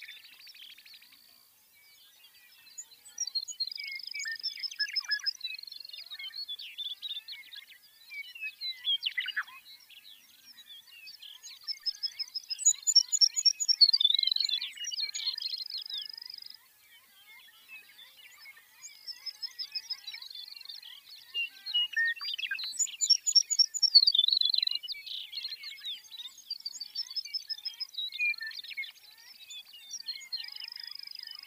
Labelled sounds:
Baird's Sparrow (Centronyx bairdii)
- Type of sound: song